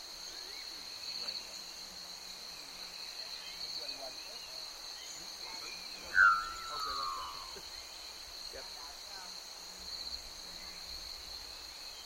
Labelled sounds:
Piping Crow (Corvus typicus)